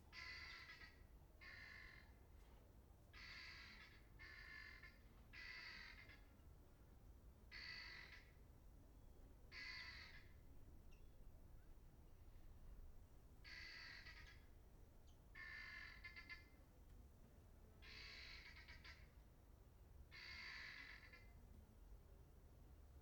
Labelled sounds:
Helmeted Guineafowl (Numida meleagris)
- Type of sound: alarm call